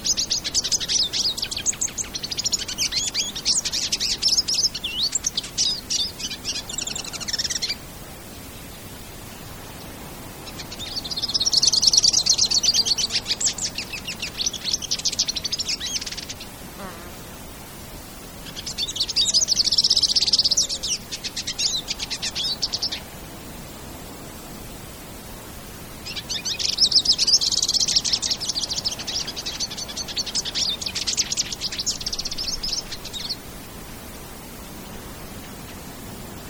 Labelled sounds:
Hooded Siskin (Spinus magellanicus)
- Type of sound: song